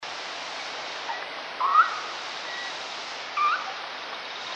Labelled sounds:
Short-tailed Nighthawk (Lurocalis semitorquatus)
- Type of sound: song
- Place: Rio Branco do Sul, Paraná, Brazil
- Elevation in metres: 740
- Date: 1995-02-19 18:21
- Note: DCB 065-10a